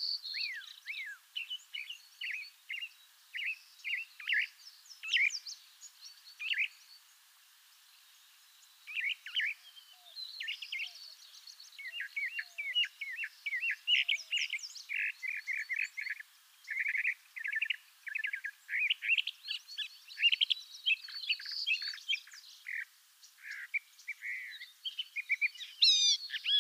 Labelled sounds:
Northern Mockingbird (Mimus polyglottos)
- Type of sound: song